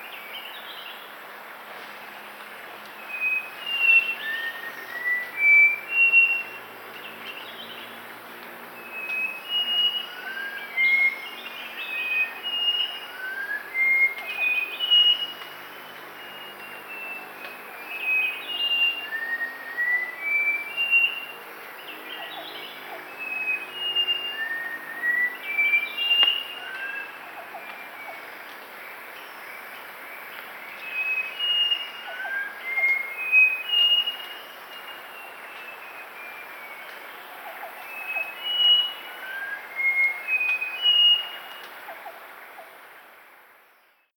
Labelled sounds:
Sooty-capped Babbler (Malacopteron affine)
- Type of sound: song